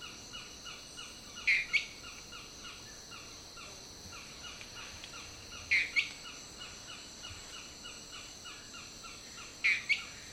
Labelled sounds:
Dwarf Tyrant-Manakin (Tyranneutes stolzmanni)